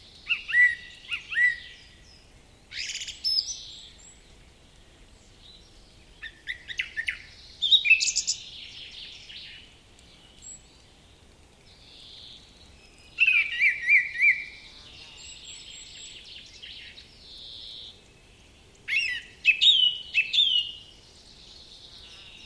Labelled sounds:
Song Thrush (Turdus philomelos)
- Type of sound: song